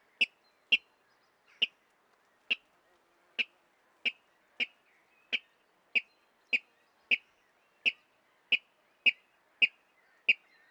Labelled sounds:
Water Rail (Rallus aquaticus)
- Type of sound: song